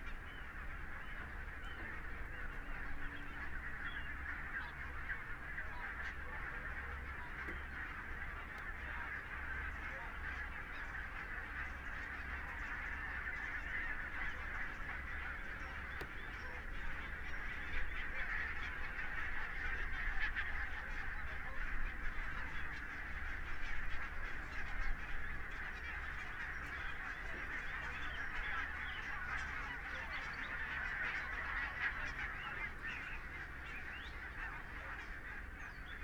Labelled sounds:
Barnacle Goose (Branta leucopsis)